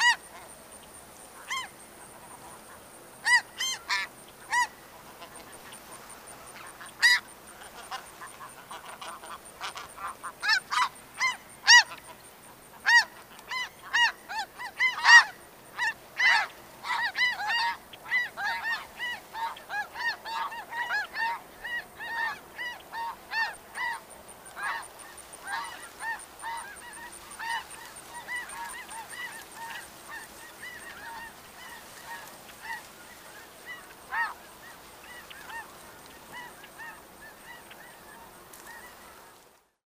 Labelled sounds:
Snow Goose (Anser caerulescens)
- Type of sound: flight call